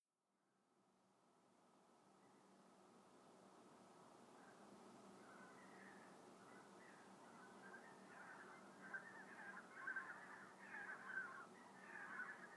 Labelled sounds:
Greater White-fronted Goose (Anser albifrons)
- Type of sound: flight call, wingbeats
- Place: Arnhem, Arnhem, Gelderland, Netherlands
- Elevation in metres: 40
- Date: 2016-10-11 05:22
- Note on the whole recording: Loud and Clear. This recording is made in the city of Arnhem. The microphone was placed in a narrow patch so the sounds gets funneled. Even the wingbeats are hearable!